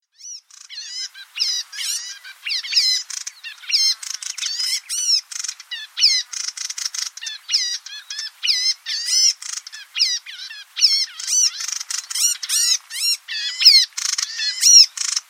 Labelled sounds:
Lazy Cisticola (Cisticola aberrans)
- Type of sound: call
- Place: Fish River war graves, Bathurst district, Eastern Cape, South Africa
- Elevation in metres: 150
- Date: 2019-05-11 12:10
- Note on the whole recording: Pair scolding and defending territory